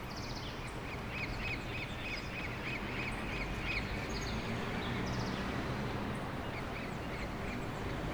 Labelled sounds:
Orange-winged Amazon (Amazona amazonica)
- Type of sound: flight call
- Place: Jardim Icaraí, Niterói, Rio de Janeiro, Brazil
- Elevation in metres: 10
- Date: 2020-03-24 05:45